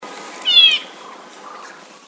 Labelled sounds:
Stripe-throated Yuhina (Yuhina gularis)
- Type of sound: call
- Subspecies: omeiensis
- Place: Wawu Shan (entrance road), Sichuan, China
- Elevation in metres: 1850
- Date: 2006-05-01 18:00